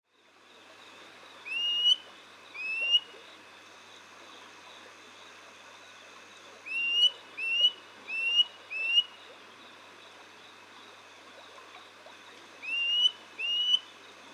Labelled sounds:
Madagascar Wagtail (Motacilla flaviventris)
- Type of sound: call
- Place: Toamasina Province; Andasibe-Mantadia National Park, Mantadia, Madagascar
- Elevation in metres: 950
- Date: 2015-10-26 03:41